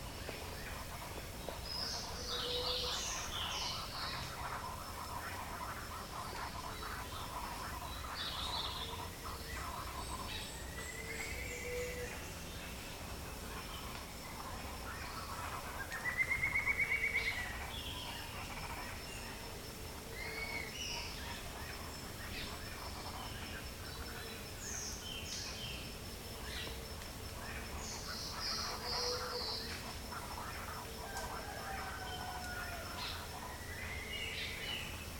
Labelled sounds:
Rusty-breasted Antpitta (Grallaricula ferrugineipectus)